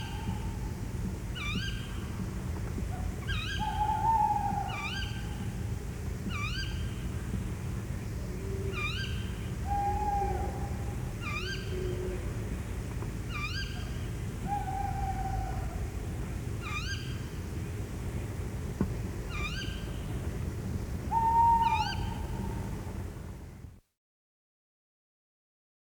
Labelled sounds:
Tawny Owl (Strix aluco)